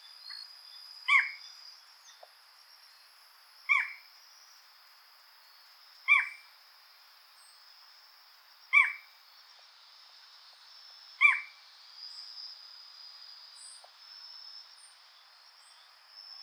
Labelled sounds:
Barred Forest Falcon (Micrastur ruficollis)
- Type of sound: song
- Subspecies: interstes
- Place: Pichincha: Mindo 1275 m, Ecuador
- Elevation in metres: 1300
- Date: 2023-05-27 18:30
- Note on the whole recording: singing from Guadual